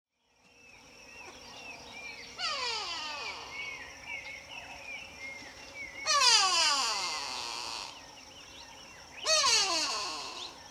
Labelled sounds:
Grey Go-away-bird (Crinifer concolor)
- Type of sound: call
- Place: Kafue National Park, Zambia
- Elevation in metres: 1100
- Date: 2023-08-25 07:30